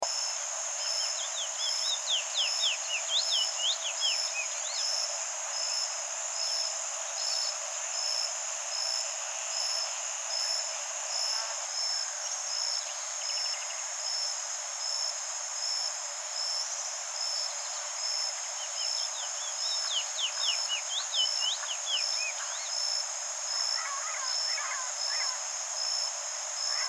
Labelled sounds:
Chestnut-bellied Seed Finch (Oryzoborus angolensis)
- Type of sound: song
- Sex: male
- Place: Parauapebas, Parauapebas, Pará, Brazil
- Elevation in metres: 170
- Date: 2015-02-08 08:00